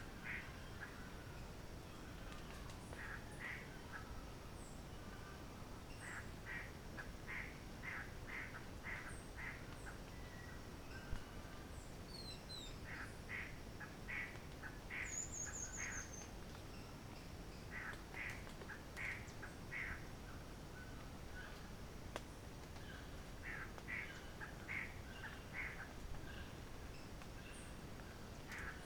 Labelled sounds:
Grey Antbird (Cercomacra cinerascens)
- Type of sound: song